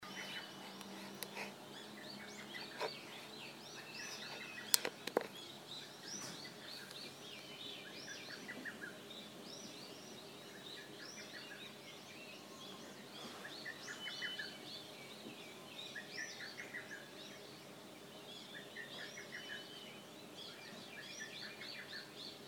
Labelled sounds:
Lesser Cuckoo (Cuculus poliocephalus)
- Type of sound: song
- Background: Brown-eared Bulbul (Hypsipetes amaurotis) and possible White's Thrush (Zoothera aurea)
- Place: Towada, Aomori, Japan
- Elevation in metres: 480
- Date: 2014-06-30 09:00
- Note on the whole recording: Noisy flock of birds in the morning.I could not see most of the birds as it was a little foggy, but it was clearing up